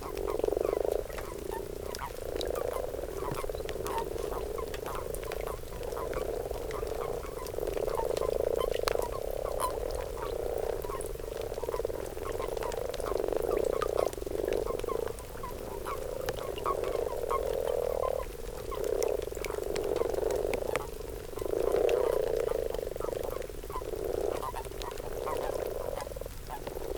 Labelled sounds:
Common Frog (Rana temporaria)
- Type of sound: advertisement call